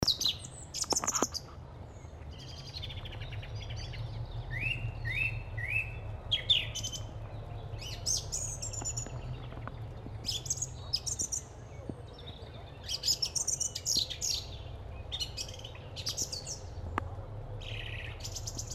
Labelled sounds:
Song Thrush (Turdus philomelos)
- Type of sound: song
- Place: Kryvche, Borshchivs'kyi district, Ternopil's'ka oblast, Ukraine
- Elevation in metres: 180
- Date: 2018-06-17 10:00
- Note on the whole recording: deciduous forest